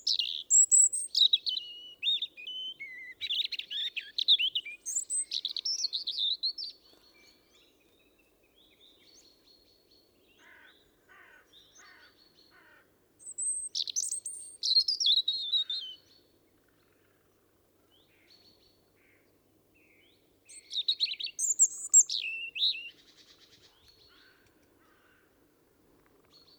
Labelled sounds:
European Robin (Erithacus rubecula)
- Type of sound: song